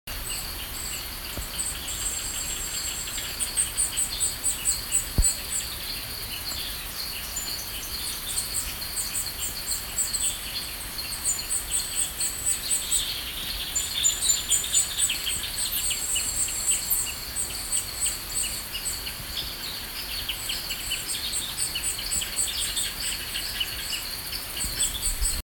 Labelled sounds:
Madagascar Yellowbrow (Crossleyia xanthophrys)
- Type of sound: call
- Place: Vohiparara Section, Ranomafana National Park, Madagascar
- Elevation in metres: 1100
- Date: 2021-01-12 15:50
- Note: Recorded with an iPhone 6s